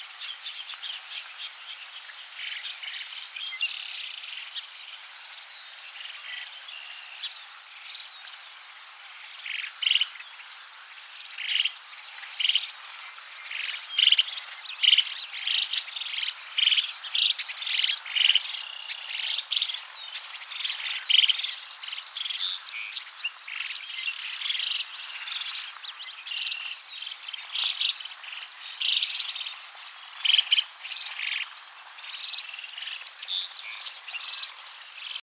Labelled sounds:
Yellow-headed Blackbird (Xanthocephalus xanthocephalus)
- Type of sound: call